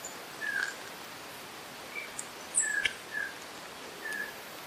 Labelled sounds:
Variable Antshrike (Thamnophilus caerulescens)
- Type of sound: call
- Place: Urupema. Pousada Rio dos Touros, Santa Catarina, Brazil
- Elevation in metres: 1400
- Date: 2022-05-12 14:32